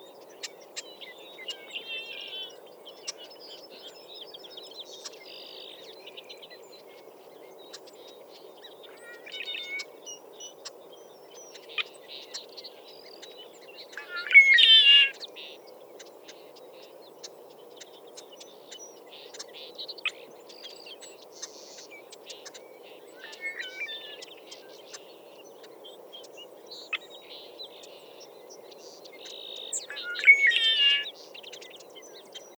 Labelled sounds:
Red-winged Blackbird (Agelaius phoeniceus)
- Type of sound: song